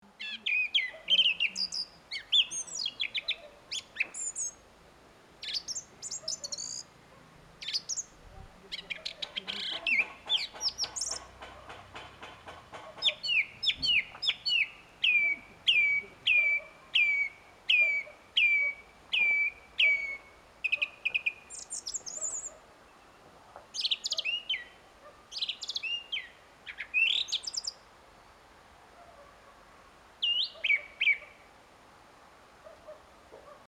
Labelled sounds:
Song Thrush (Turdus philomelos)
- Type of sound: song
- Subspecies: philomelos
- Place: Toky, Pidvolochys'kyi district, Ternopil's'ka oblast, Ukraine
- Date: 2020-04-17 20:37